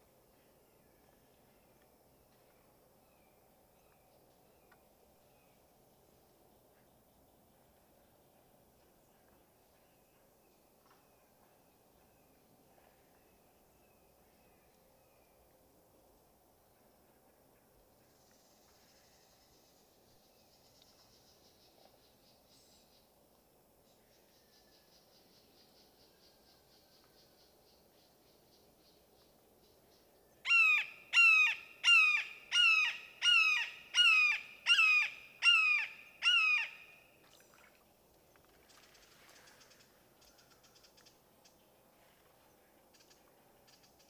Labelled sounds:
Red-shouldered Hawk (Buteo lineatus)
- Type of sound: call